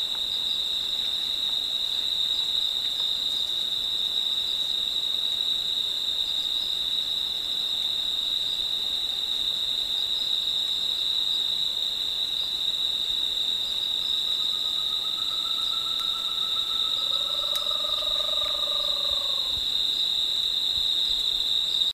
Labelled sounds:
West Peruvian Screech Owl (Megascops roboratus)